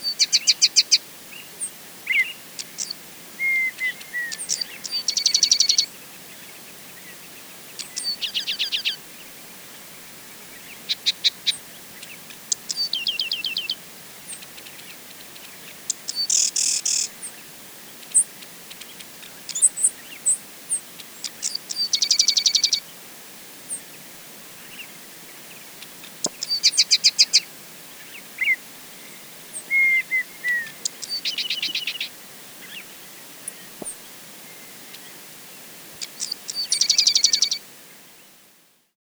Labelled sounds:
Grass Wren (Cistothorus platensis)
- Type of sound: canto